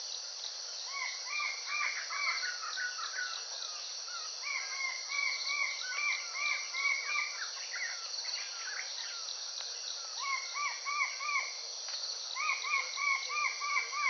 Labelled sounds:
Western Nicator (Nicator chloris)
- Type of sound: call
- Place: Mainaro, Kibale National Park, Kamwenge, Western Region, Uganda
- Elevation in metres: 1200
- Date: 2013-03-18 08:15